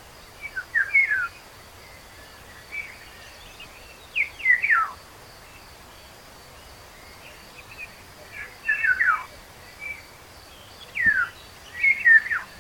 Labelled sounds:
Eurasian Golden Oriole (Oriolus oriolus)
- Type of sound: song